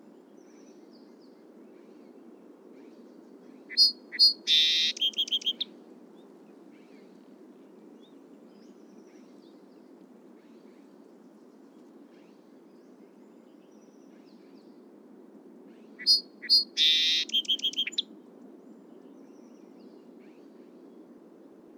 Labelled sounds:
Song Sparrow (Melospiza melodia)
- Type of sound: song